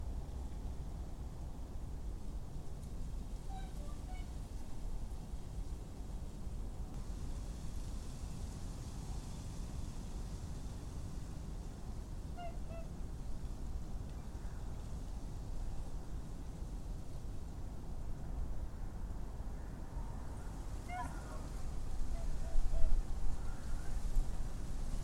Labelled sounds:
Whooper Swan (Cygnus cygnus)
- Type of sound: nocturnal flight call
- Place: Jarrow, County Durham, Great Britain, United Kingdom
- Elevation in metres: 30
- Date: 2020-12-01 00:01